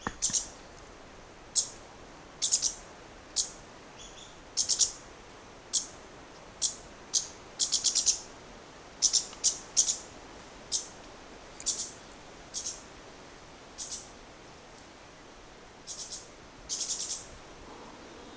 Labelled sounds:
Star-throated Antwren (Rhopias gularis)
- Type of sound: song
- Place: Bamboo Trail, Nova Friburgo, State of Rio de Janeiro, Brazil
- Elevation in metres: 1100
- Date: 2022-09-19 11:00